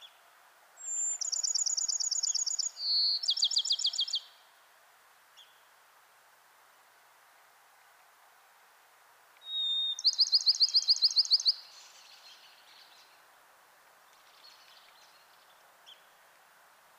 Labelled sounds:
Bachman's Sparrow (Peucaea aestivalis)
- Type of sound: song